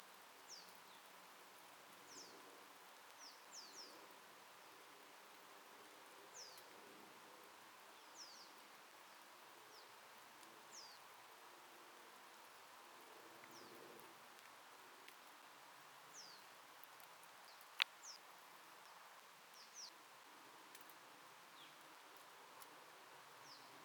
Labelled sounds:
Common Reed Bunting (Emberiza schoeniclus)
- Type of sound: call
- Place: Saint-Léger-en-Yvelines, Yvelines, Île-de-France, France
- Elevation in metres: 130
- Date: 2021-02-13 08:00